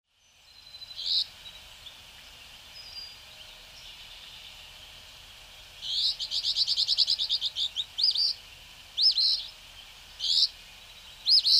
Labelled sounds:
Eastern Phoebe (Sayornis phoebe)
- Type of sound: call
- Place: Bethayres (near Bryn Athyn), Montgomery County, Pennsylvania, United States
- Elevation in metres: 40
- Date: 2023-03-27 08:48